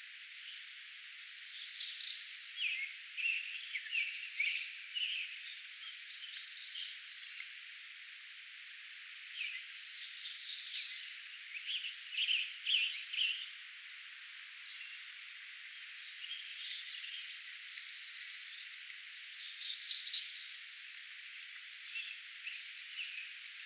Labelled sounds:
Townsend's Warbler (Setophaga townsendi)
- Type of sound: song